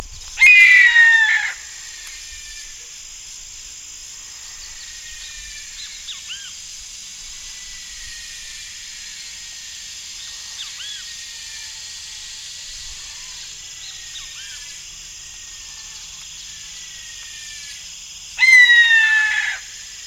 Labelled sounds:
Savanna Hawk (Buteogallus meridionalis)
- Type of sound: song
- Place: Candiota, Candiota, Rio Grande do Sul, Brazil
- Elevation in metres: 220
- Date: 2015-01-27 08:30